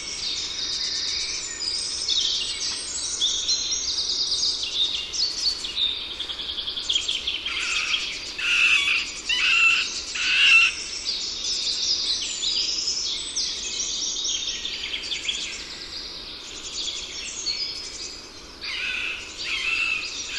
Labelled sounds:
Middle Spotted Woodpecker (Dendrocoptes medius)